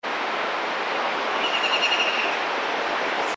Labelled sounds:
Crimson-breasted Woodpecker (Dryobates cathpharius)
- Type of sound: song
- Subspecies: cathpharius
- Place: Jigme Dorji National Park, Tashitang, Bhutan
- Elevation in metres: 1700
- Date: 2012-11-05 09:00
- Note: Distant bird at the edge of deciduous forest near the river. A woodpecker was seen here but disappeared quickly into the forest. This song was heard shortly after